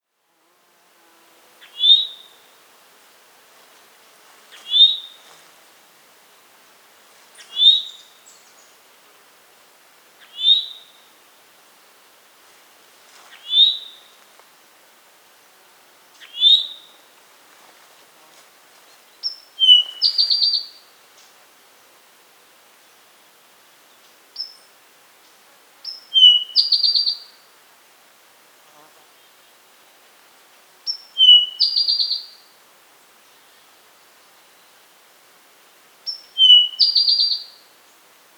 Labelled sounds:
Eastern Towhee (Pipilo erythrophthalmus)
- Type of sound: call, song
- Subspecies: erythrophthalmus
- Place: Sherburne NWR, Sherburne, Minnesota, United States
- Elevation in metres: 300
- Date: 2018-07-29 12:28
- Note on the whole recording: Bird perched on a tree in the oak savanna; Very little rufous on sides, almost looked pied; same individual as XC429255